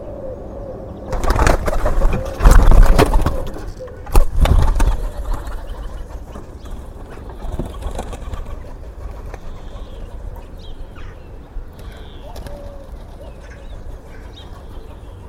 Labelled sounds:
Common Wood Pigeon (Columba palumbus)
- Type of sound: wings, fight between two males
- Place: Brederolaan, Eindhoven, Noord-Brabant, Netherlands
- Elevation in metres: 20
- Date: 2023-02-11 08:15